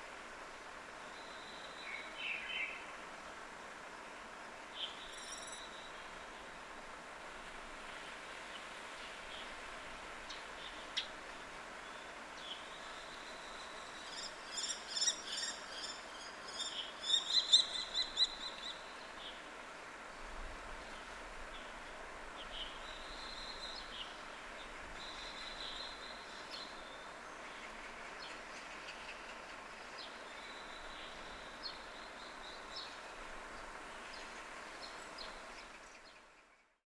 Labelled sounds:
Common Kestrel (Falco tinnunculus)
- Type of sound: call